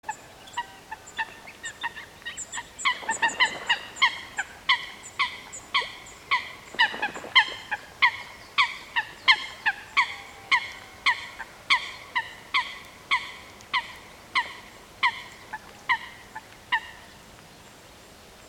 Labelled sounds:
Eurasian Coot (Fulica atra)
- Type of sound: call
- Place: Kozlovskiy rayon, Chuvashia, Russian Federation
- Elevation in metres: 50
- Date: 2015-07-18 07:00